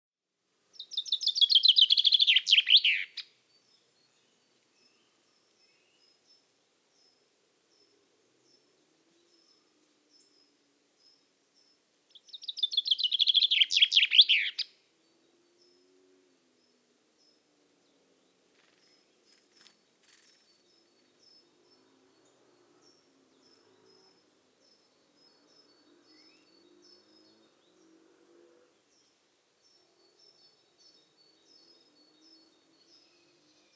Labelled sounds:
Common Chaffinch (Fringilla coelebs)
- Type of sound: call, song
- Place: Cordes-sur-Ciel, Tarn, Occitanie, France
- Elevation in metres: 280
- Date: 2024-03-10 12:35